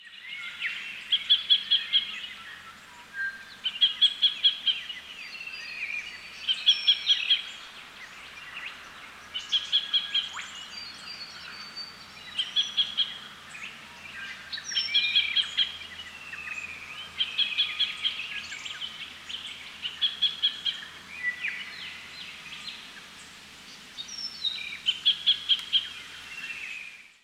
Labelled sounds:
Sacred Kingfisher (Todiramphus sanctus)
- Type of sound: song
- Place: Wog Wog, New South Wales, Australia
- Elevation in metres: 700
- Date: 2014-10-03 08:00